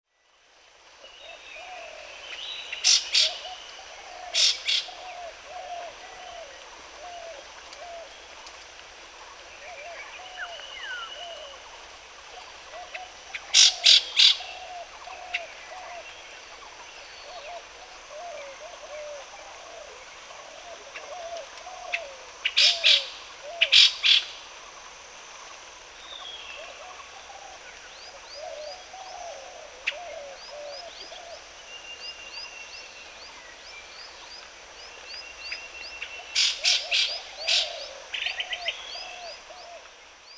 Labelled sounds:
Large Woodshrike (Tephrodornis virgatus)
- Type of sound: call
- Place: Digboi, Assam, India
- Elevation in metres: 190
- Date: 2010-03-31